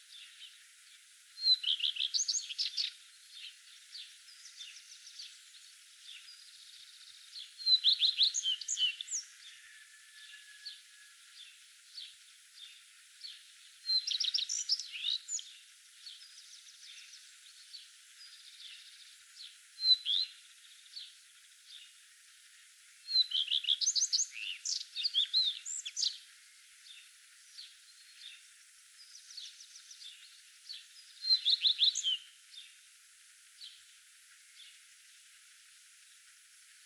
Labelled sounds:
Common Redstart (Phoenicurus phoenicurus)
- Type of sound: song